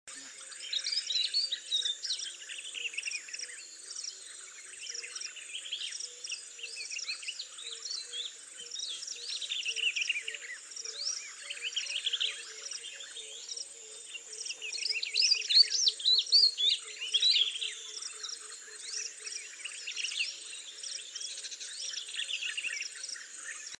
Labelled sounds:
Green Crombec (Sylvietta virens)
- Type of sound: song
- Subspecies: flaviventris
- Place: feeder road to Sushen Forest, Ghana
- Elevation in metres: 135
- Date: 2016-01-15 07:50